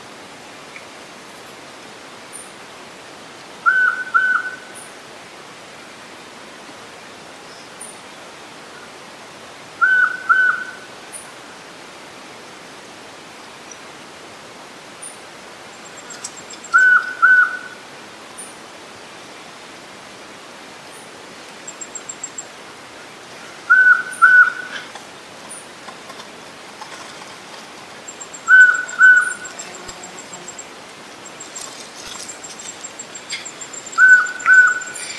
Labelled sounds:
East Brazilian Pygmy Owl (Glaucidium minutissimum)
- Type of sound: song